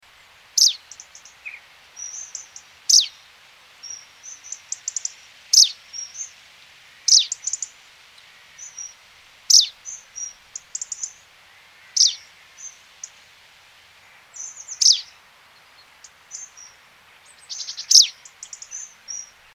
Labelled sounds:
Tawny Pipit (Anthus campestris)
- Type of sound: call
- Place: Zwin, Knokke-Heist, West-Vlaanderen, Belgium
- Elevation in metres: 0
- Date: 2010-10-10